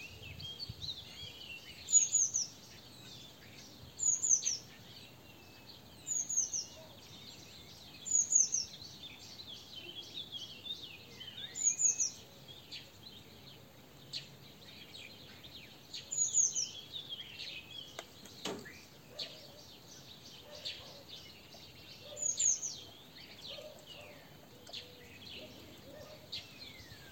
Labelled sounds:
Eurasian Blue Tit (Cyanistes caeruleus)